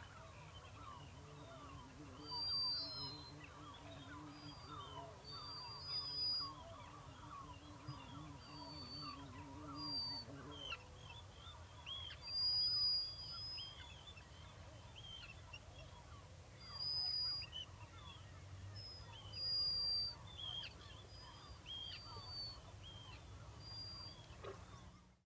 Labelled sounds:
Black Guillemot (Cepphus grylle)